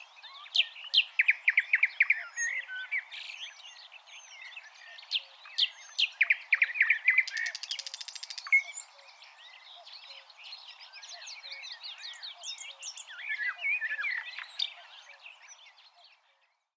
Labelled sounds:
Thrush Nightingale (Luscinia luscinia)
- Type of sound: song